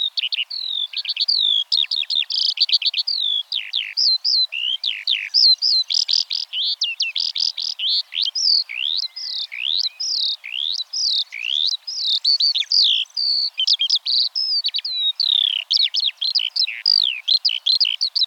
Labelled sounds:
Eurasian Skylark (Alauda arvensis)
- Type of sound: song